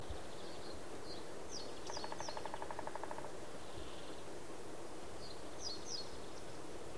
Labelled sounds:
Lesser Spotted Woodpecker (Dryobates minor)
- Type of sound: drumming
- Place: Straumsbukta SNI, Norway
- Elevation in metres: 30
- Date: 2011-05-10 12:00